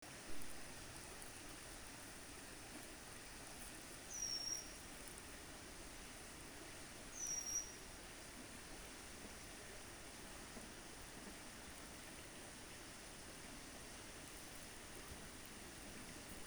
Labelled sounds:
White-crowned Forktail (Enicurus leschenaulti)
- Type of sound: call
- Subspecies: sinensis
- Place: Fuzhou, Fujian, China
- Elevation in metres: 50
- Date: 2023-01-20 06:39